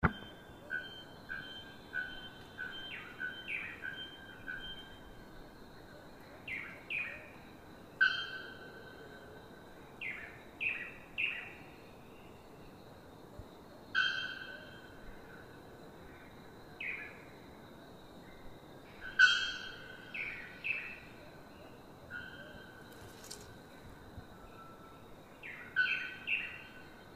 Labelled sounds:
Bare-throated Bellbird (Procnias nudicollis)
- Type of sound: song
- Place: Brasil/RJ/Angra dos Reis/Ilha grande/redes ECOAVES, Brazil
- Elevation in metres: 220
- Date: 2012-07-14 08:28